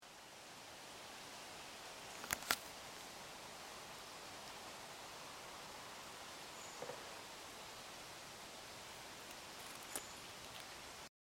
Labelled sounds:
Pale-billed Woodpecker (Campephilus guatemalensis)
- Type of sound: drumming
- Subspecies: guatemalensis
- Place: Parque Nacional La Tigra (Jutiapa Centro de Visitantes), Francisco Morazan, Honduras
- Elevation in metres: 1900
- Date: 2013-10-18 09:00